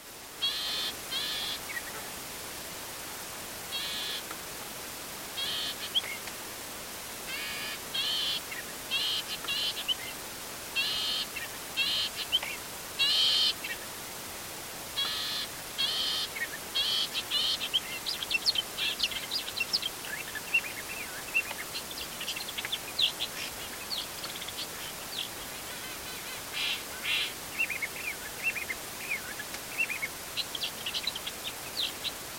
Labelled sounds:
Southern Fiscal (Lanius collaris)
- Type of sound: call
- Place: Graaff-Reinet, Western District, Eastern Cape, South Africa
- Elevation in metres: 650
- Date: 2017-10-21 10:00